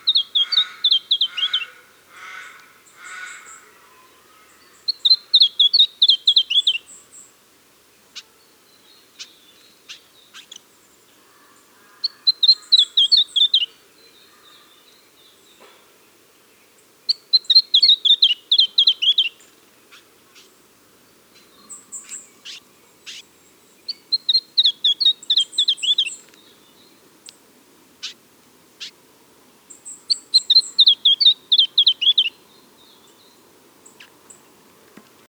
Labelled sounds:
Flame Robin (Petroica phoenicea)
- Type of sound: song